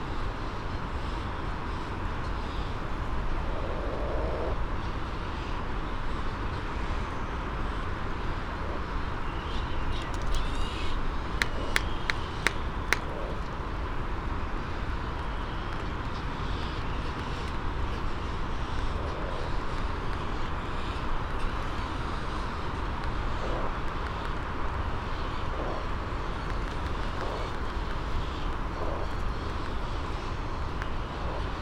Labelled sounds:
Bonin Petrel (Pterodroma hypoleuca)